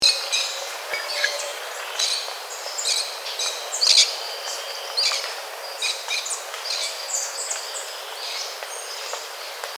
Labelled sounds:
El Oro Parakeet (Pyrrhura orcesi)
- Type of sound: call
- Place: Buenaventura Reserve, El Oro, Ecuador
- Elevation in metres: 700
- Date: 2007-12-31 11:00